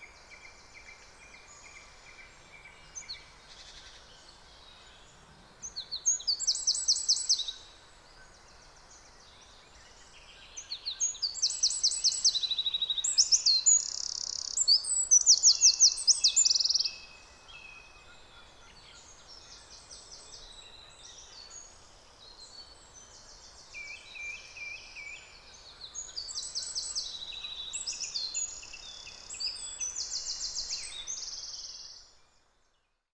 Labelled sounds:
Eurasian Wren (Troglodytes troglodytes)
- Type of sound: song